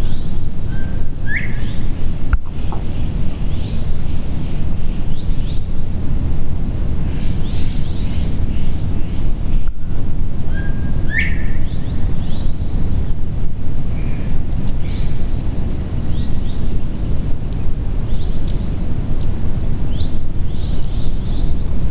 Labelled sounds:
Northern Bobwhite (Colinus virginianus)
- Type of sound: song